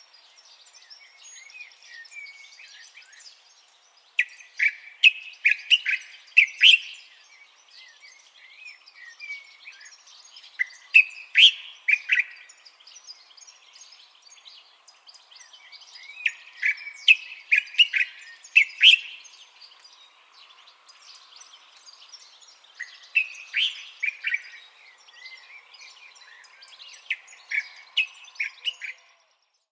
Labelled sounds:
Common Bulbul (Pycnonotus barbatus)
- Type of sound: song